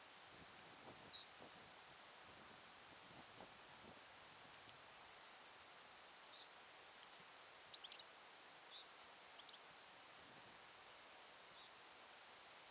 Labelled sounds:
Common Reed Bunting (Emberiza schoeniclus)
- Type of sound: flight call
- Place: Gäfner Höhe, Laterns, Vorarlberg, Austria
- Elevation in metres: 1800
- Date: 2021-10-20 12:40